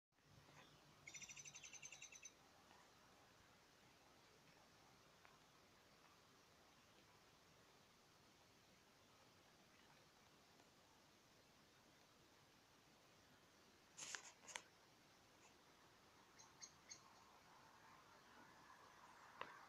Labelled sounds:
Common Blackbird (Turdus merula)
- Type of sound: song
- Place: Saint-Quay-Portrieux, Côtes-d'Armor, Bretagne, France
- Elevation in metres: 40
- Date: 2016-12-01 16:50